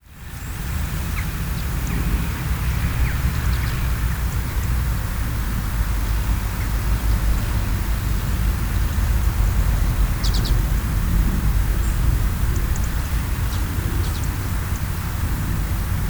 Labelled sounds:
Lesser Redpoll (Acanthis cabaret)
- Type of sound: flight call
- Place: Nansen Hill (Ventnor Downs), Isle of Wight, England, United Kingdom
- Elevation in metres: 170
- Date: 2021-10-26 08:35
- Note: Flyover. 00:10